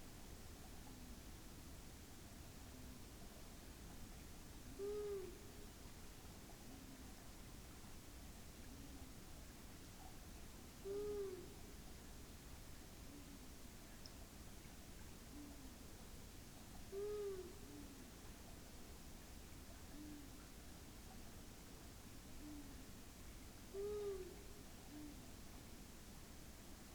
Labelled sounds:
Long-eared Owl (Asio otus)